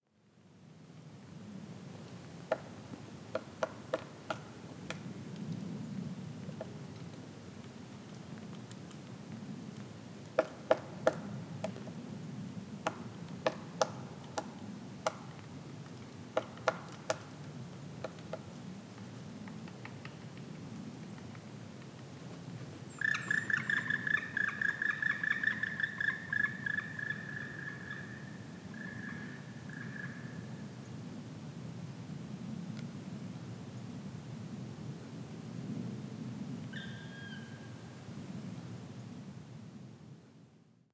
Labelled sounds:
Black Woodpecker (Dryocopus martius)
- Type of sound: flight call
- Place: Naturpark Stromberg-Heuchelberg, Baden-Württemberg, Germany
- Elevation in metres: 300
- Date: 2017-01-16 15:00